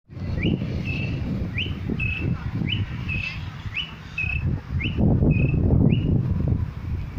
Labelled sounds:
Greater Honeyguide (Indicator indicator)
- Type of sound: song
- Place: Oldoinyo Sambu, Arusha, Tanzania
- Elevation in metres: 1400
- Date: 2018-12-01
- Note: Habitat:rocky acacia scrub